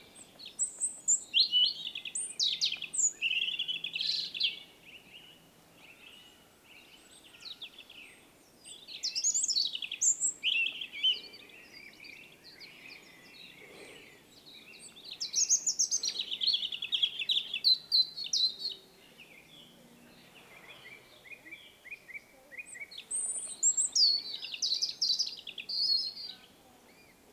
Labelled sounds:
European Robin (Erithacus rubecula)
- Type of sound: song
- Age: adult
- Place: Gmina Czernichów (near Wilkowice), Powiat bielski, Województwo Śląskie, Poland
- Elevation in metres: 900
- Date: 2023-04-22 19:52
- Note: Coniferous forest in low mountains. Very close to mountain hut. No edit. The same bird as on XC820064